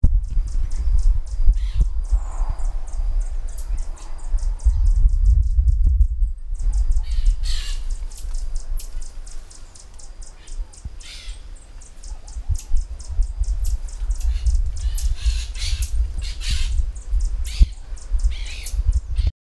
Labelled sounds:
Glittering-bellied Emerald (Chlorostilbon lucidus)
- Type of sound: call
- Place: Iporá, State of Goiás, Brazil
- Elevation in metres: 600
- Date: 2015-06-26 07:21
- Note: In cerrado sensu stricto altered fragment with marmosets Callithrix penicillata. In the Iago Bueno Magalhães company